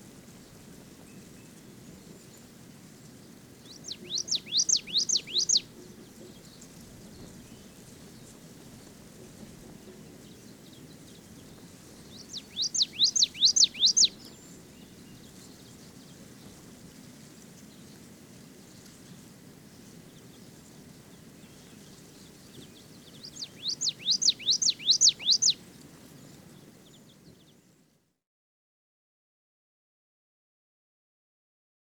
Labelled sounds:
Common Yellowthroat (Geothlypis trichas)
- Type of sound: song